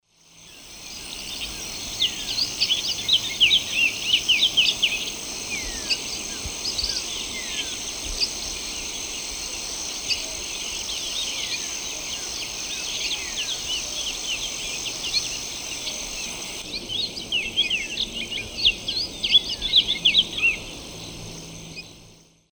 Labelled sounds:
Black-billed Seed Finch (Sporophila atrirostris)
- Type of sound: call, song
- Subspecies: atrirostris
- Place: Morona-Santiago: Río Upano, near Macas, Ecuador
- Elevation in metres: 1200